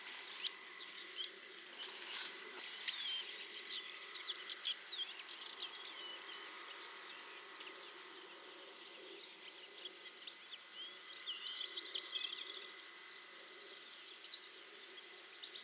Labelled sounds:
Red-throated Pipit (Anthus cervinus)
- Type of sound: flight call
- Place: Rogliano, Haute-Corse, Corse, France
- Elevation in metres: 0
- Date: 2019-04-17 07:00